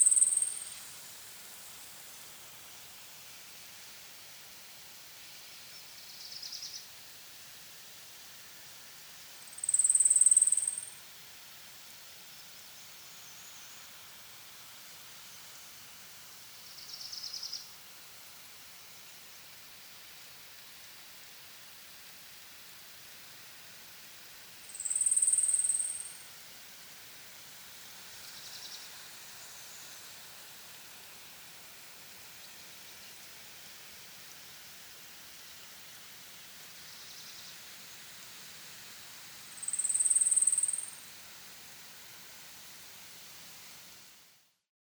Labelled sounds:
Blackpoll Warbler (Setophaga striata)
- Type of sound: song